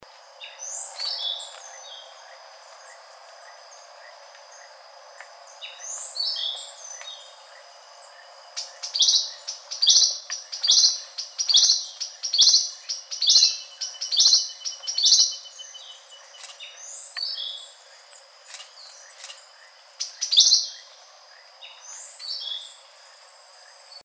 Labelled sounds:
Cabanis's Wren (Cantorchilus modestus)
- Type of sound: song
- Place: La Paz, San Ramón, Provincia de Alajuela, Costa Rica
- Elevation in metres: 1100
- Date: 2019-08-02 17:00